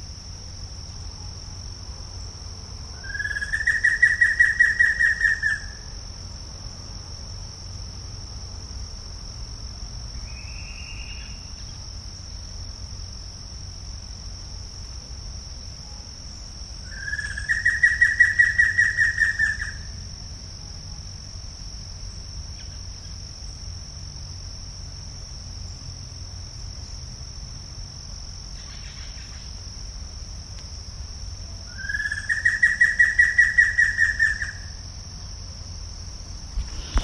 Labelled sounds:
Giant Antshrike (Batara cinerea)
- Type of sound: song